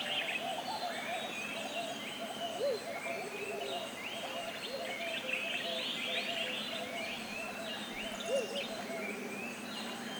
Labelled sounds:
White-backed Night Heron (Gorsachius leuconotus)
- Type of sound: song